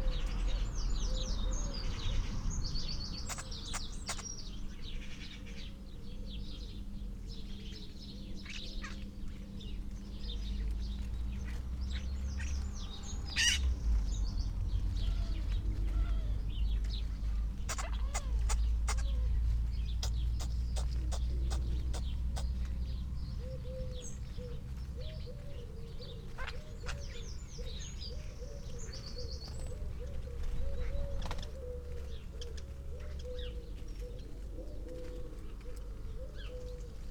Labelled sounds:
Common Starling (Sturnus vulgaris)